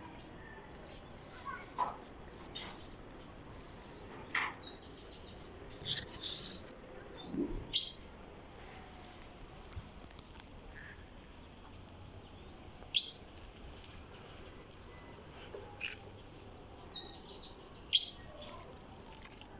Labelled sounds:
Compact Weaver (Ploceus superciliosus)